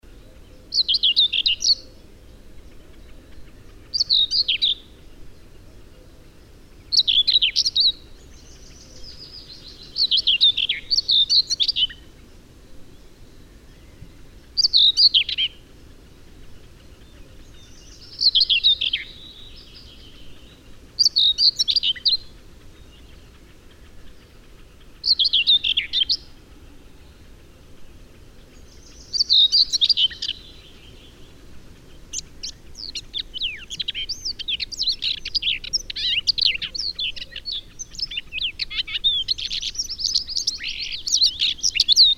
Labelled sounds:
Common Whitethroat (Curruca communis)
- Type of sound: song
- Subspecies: volgensis
- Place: Biebrza, Bagno Ławki (Ławki Swamp), Lower Biebrza Basin, Grobla Honczarowska, Poland
- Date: 2012-05-06 6:54
- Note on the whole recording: song from the perch and in the flight in 0:32 min and 2:48 min, subspecies probable